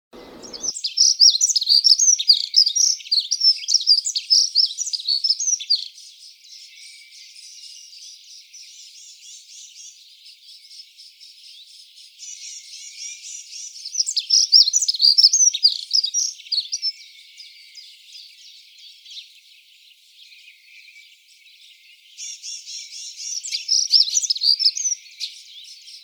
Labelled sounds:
Dunnock (Prunella modularis)
- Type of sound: song
- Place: Gedser, Danmarksgade, Denmark
- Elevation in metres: 8
- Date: 2017-05-23 05:22